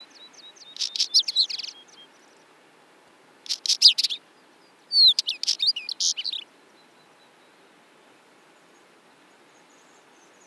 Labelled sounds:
Northern Wheatear (Oenanthe oenanthe)
- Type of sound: song
- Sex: male
- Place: near Carrshield, Northumberland, England, United Kingdom
- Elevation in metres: 460
- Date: 1991-05-18 08:00
- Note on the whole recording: HPF 150Hz for river noise